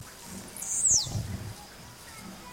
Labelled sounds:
Blue-black Grassquit (Volatinia jacarina)
- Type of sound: song
- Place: Cortijo de San José, Sabaneta, Antioquia, Colombia
- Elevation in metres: 1700
- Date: 2014-10-04 17:31